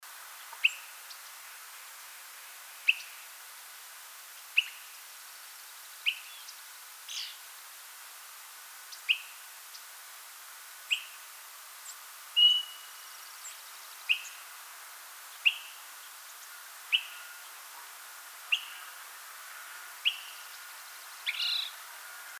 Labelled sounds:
Swainson's Thrush (Catharus ustulatus)
- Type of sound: call, flight call
- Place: Big Sky, Gallatin County, Montana, United States
- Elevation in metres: 1900
- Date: 2016-07-28 07:02